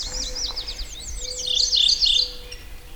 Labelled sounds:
Mourning Warbler (Geothlypis philadelphia)
- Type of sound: song
- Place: Au Sable SF - Big Creek Rd, Michigan, United States
- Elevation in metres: 180
- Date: 2018-05-13 09:10